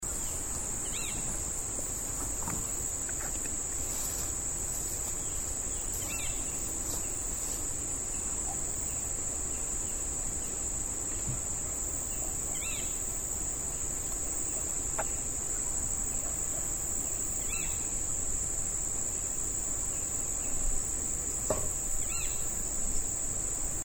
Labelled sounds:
Moluccan Starling (Aplonis mysolensis)
- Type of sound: call
- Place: Foli, Halmahera, Indonesia
- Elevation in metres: 150
- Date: 2011-08-22 06:40